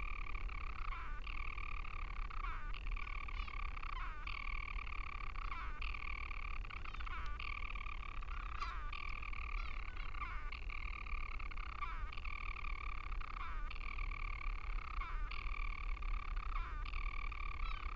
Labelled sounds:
European Storm Petrel (Hydrobates pelagicus)
- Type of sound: song